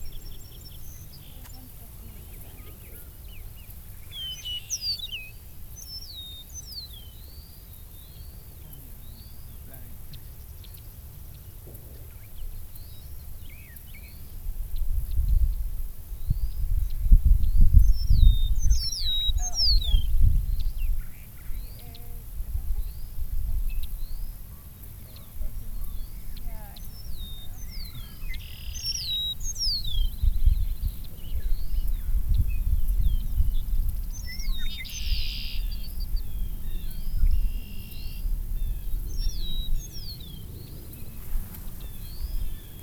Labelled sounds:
Eastern Meadowlark (Sturnella magna)
- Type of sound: song